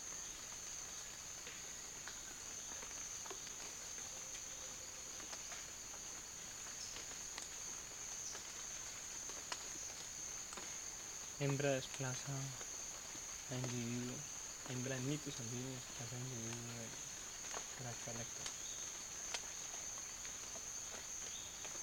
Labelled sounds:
Salvin's Curassow (Mitu salvini)
- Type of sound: call